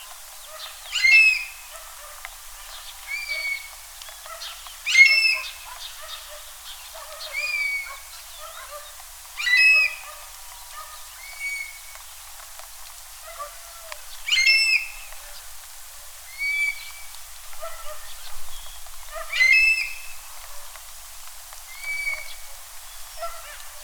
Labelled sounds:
Eurasian Stone-curlew (Burhinus oedicnemus)
- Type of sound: call
- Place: Santeramo in Colle, Città Metropolitana di Bari, Puglia, Italy
- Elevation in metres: 460
- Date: 2016-04-25 11:00